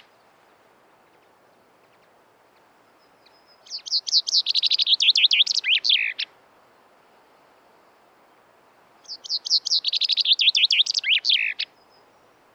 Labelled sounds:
Common Chaffinch (Fringilla coelebs)
- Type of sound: song